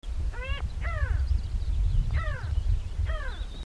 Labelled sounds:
Pin-tailed Sandgrouse (Pterocles alchata)
- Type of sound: flight call
- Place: el planerón, belchite, zaragoza, aragón, Spain
- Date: 2017-04-25
- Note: En una zona esteparia abrupta cerca de un pantano donde se suponen van a beber